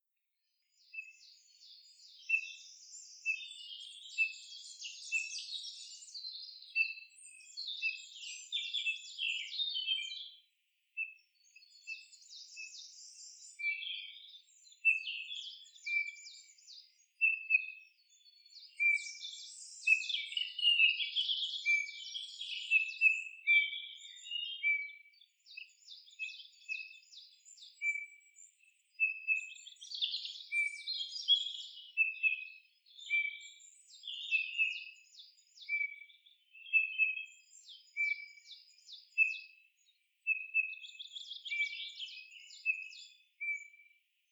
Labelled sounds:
Eurasian Bullfinch (Pyrrhula pyrrhula)
- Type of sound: song
- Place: Neuve-Église, Bas-Rhin, Alsace, France
- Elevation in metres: 360
- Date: 2015-04-10 11:32